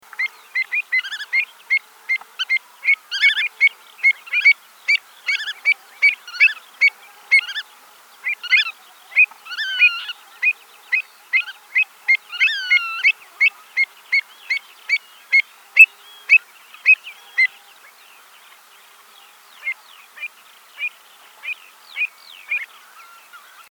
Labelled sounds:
Pied Avocet (Recurvirostra avosetta)
- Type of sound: call, flight call
- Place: Alyas Park Lake, Ulziit, Övörkhangai, Mongolia
- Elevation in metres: 1700
- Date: 2017-06-01 13:37